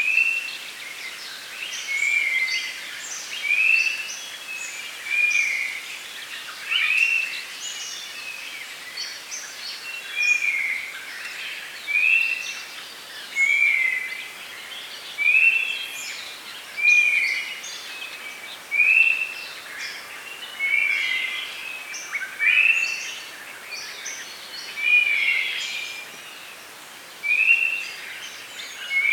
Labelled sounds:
White-chested Alethe (Chamaetylas fuelleborni)
- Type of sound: song